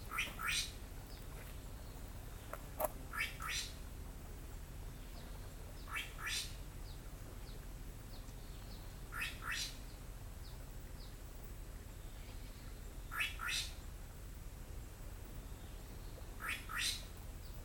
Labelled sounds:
Greater Racket-tailed Drongo (Dicrurus paradiseus)
- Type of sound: call